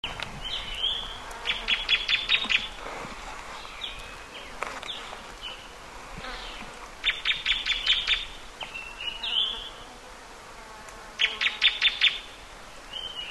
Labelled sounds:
Grey-backed Camaroptera (Camaroptera brevicaudata)
- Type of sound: song
- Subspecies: aschani
- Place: Lake Mburo National Park, Uganda
- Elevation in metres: 1255
- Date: 2015-09-10 15:04